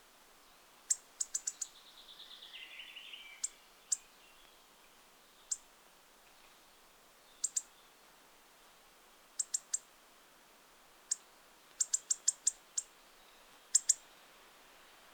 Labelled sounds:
Hawfinch (Coccothraustes coccothraustes)
- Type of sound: alarm call